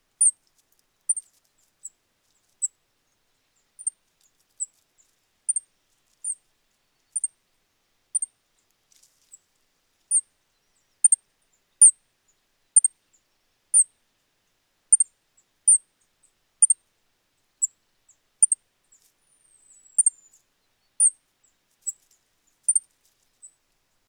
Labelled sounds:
Golden-collared Tanager (Iridosornis jelskii)
- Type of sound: song?